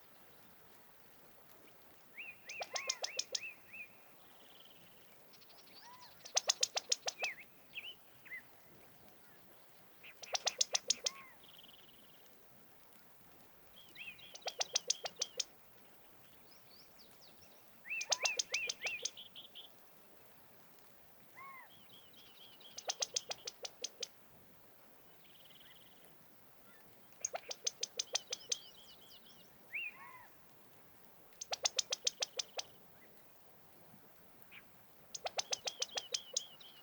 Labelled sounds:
California Quail (Callipepla californica)